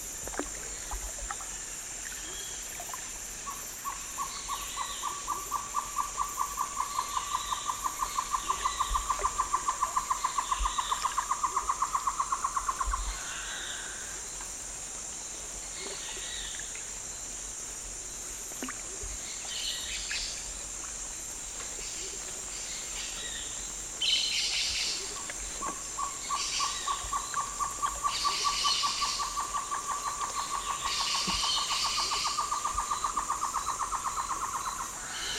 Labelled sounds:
Great Antshrike (Taraba major)
- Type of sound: call
- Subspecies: melanurus
- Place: Yarina Lodge, Rio Napo, Orellana, Ecuador
- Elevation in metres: 320
- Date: 2017-01-17 15:30
- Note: Unseen bird on wooded border of small river